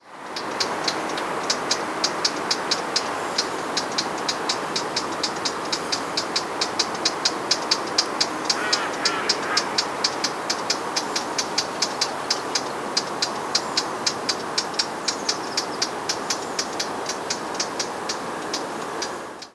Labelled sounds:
Lesser Whitethroat (Curruca curruca)
- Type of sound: call
- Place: Amsterdam, Amsterdam, Noord-Holland, Netherlands
- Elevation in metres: 0
- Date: 2020-08-08 09:10
- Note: tik-tik tik-tik sound